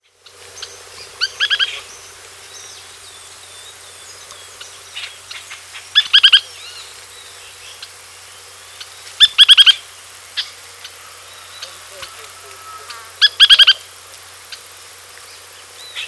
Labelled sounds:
Dark-breasted Spinetail (Synallaxis albigularis)
- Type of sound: song
- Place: Iranduba, Amazonas, Brazil
- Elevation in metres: 60
- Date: 2019-03-22 15:30